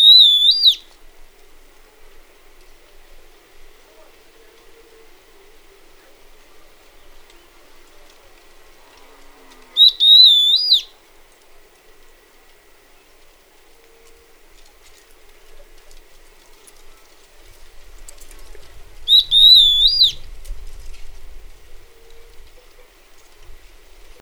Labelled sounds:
Stripe-backed Antbird (Myrmorchilus strigilatus)
- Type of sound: canto